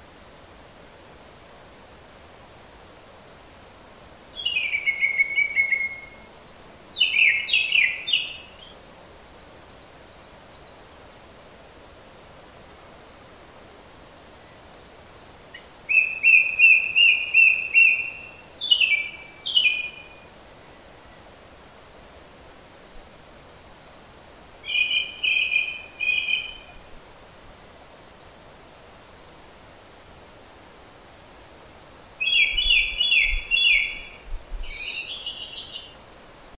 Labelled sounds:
Song Thrush (Turdus philomelos)
- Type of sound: song